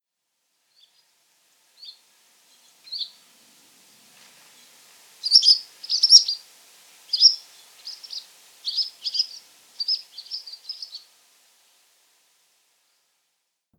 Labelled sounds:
Barn Swallow (Hirundo rustica)
- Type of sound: flight call
- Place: Arnhem, Arnhem, Gelderland, Netherlands
- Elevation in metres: 10
- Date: 2019-07-14 07:40